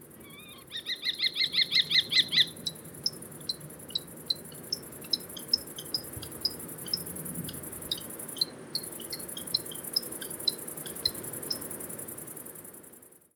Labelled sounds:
Common Kestrel (Falco tinnunculus)
- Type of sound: call
- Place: Chassey, Côte-d'Or, Bourgogne-Franche-Comté, France
- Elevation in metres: 311
- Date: 2020-07-24 07:35